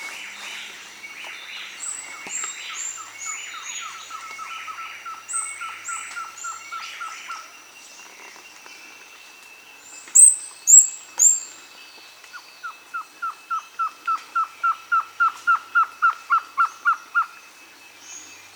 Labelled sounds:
Surucua Trogon (Trogon surrucura)
- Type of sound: song